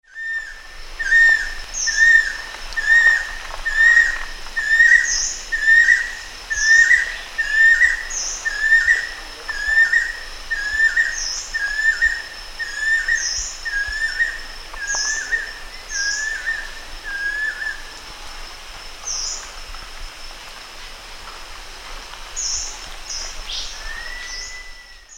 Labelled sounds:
Banded Kingfisher (Lacedo pulchella)
- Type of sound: song
- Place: Bokor, Cambodia
- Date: 2008-02-27